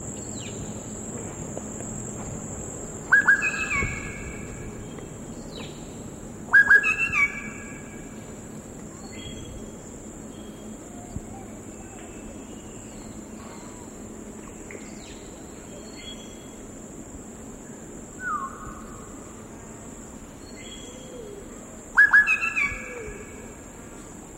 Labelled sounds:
Black Butcherbird (Melloria quoyi)
- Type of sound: song
- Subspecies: quoyi
- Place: Amamapare, Freeport, Papua, Indonesia
- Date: 2002-04-19 08:20